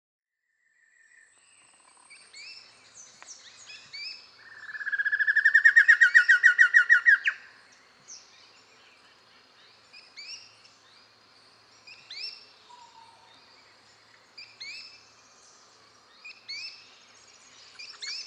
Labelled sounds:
Giant Antshrike (Batara cinerea)
- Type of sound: song
- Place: Calilegua NP, Jujuy, Argentina
- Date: 2013-10-20 08:00